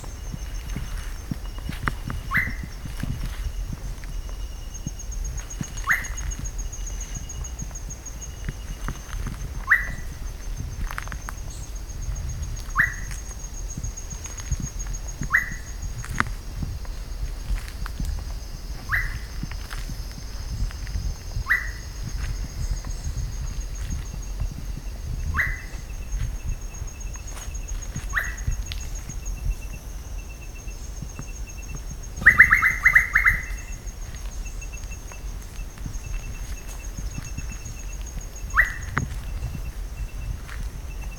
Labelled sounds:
Short-tailed Antthrush (Chamaeza campanisona)
- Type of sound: alarm call, call
- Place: Parque Provincial Cruce Caballero, Misiones, Argentina
- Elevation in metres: 650
- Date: 2019-03-23 19:00